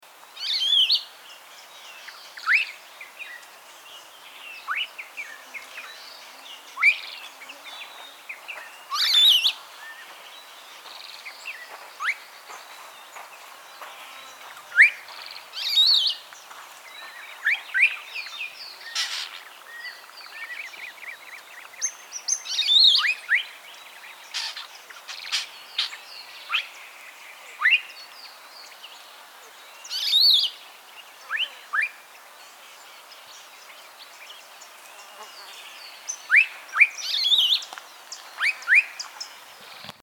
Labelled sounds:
Slate-colored Boubou (Laniarius funebris)
- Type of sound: call, song, quiet contact calls
- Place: Below South Pare Mts, Kilimanjaro Region, Tanzania
- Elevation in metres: 800
- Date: 2017-10-25 13:32